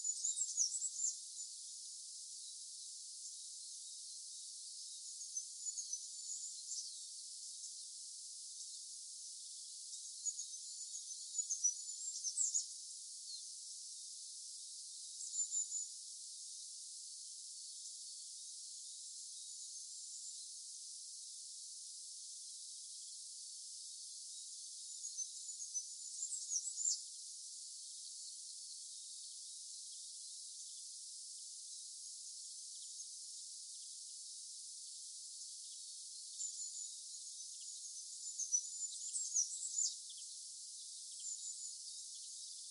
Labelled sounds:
Goldcrest (Regulus regulus)
- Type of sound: song